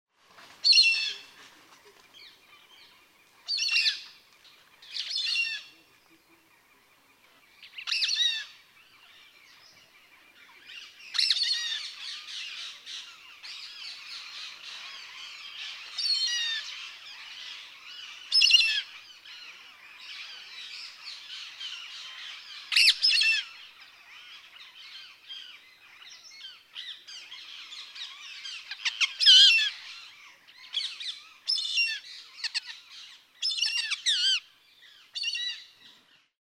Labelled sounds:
Indian Grey Hornbill (Ocyceros birostris)
- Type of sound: call
- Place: Keoladeo National Park, Bharatpur, Rajasthan, India
- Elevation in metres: 170
- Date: 2019-02-19 10:30